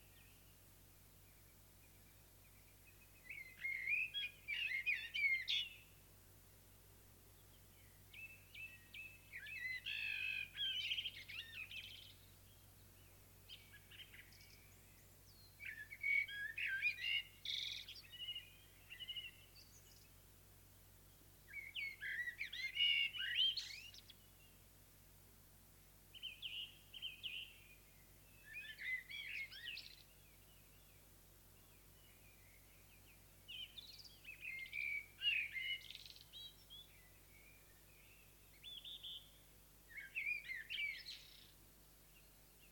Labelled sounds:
Common Blackbird (Turdus merula)
- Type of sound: dawn song